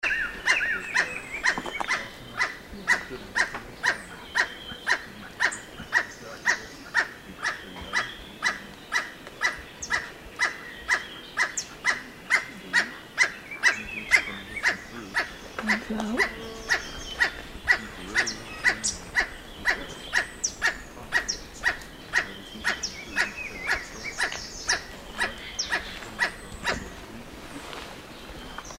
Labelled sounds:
Emerald Toucanet (Aulacorhynchus prasinus)
- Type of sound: alarm call
- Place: Cabanas San Isidro, Cosanga Valley, Ecuador
- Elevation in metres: 2000
- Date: 2011-04-13 09:00